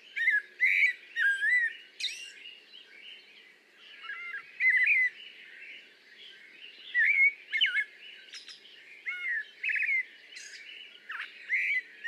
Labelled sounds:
Rufous-backed Thrush (Turdus rufopalliatus)
- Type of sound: song